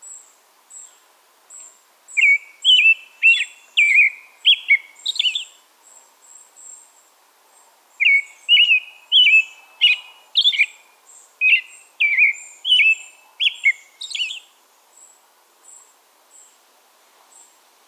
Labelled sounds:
American Robin (Turdus migratorius)